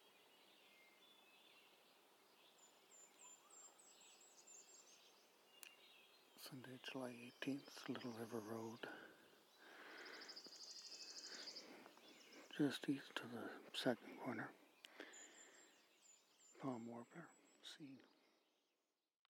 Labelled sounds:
Palm Warbler (Setophaga palmarum)
- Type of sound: song